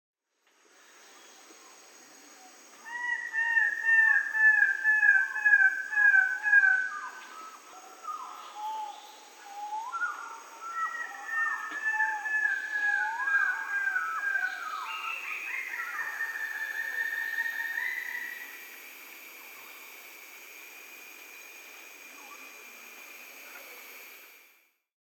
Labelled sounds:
King Bird-of-paradise (Cicinnurus regius)
- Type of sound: song
- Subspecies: regius
- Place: near Malagufuk, Klasow Valley, Sorong, Papua Barat, Indonesia
- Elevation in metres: 100
- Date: 2019-08-19 16:00
- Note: One phrase of Lesser Bird-of-Paradise song at end of this cut